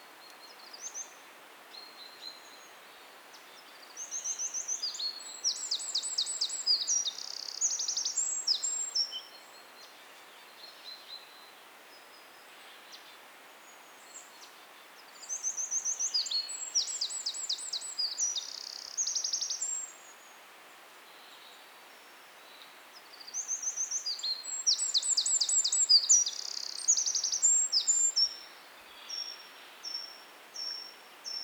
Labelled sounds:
Eurasian Wren (Troglodytes troglodytes)
- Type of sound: song